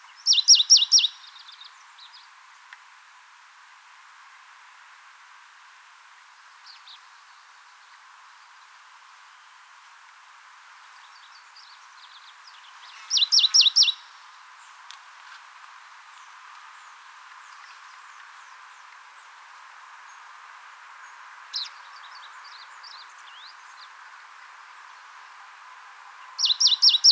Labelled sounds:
Dusky Warbler (Phylloscopus fuscatus)
- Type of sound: song